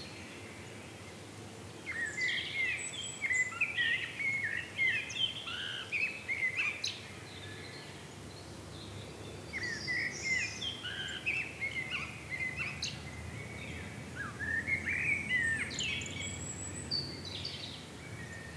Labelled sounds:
Common Blackbird (Turdus merula)